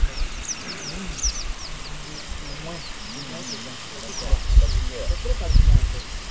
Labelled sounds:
Western Yellow Wagtail (Motacilla flava)
- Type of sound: call
- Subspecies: flava
- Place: Lemouroudugou lake, Cascades, Burkina Faso
- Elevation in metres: 280
- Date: 2011-03-14 10:30